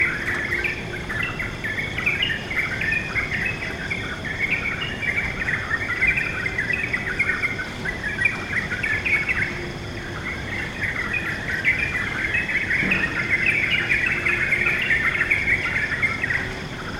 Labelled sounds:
Yellow-vented Bulbul (Pycnonotus goiavier)
- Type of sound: dawn song
- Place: Singapore
- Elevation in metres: 20
- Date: 2021-06-02 06:45